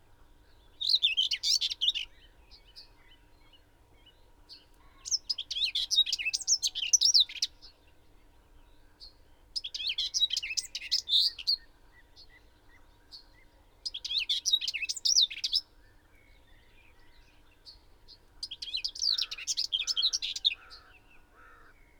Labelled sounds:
Common Whitethroat (Curruca communis)
- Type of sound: song